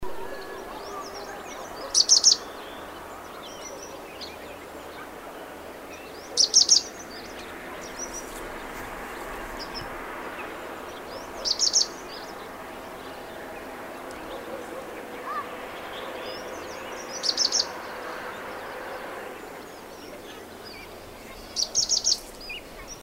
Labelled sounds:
Grey-breasted Prinia (Prinia hodgsonii)
- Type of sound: song
- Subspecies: rufula
- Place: Pine Crest Resort, Bhimtal, Uttarakhand, India
- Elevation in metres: 1500
- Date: 2011-02-28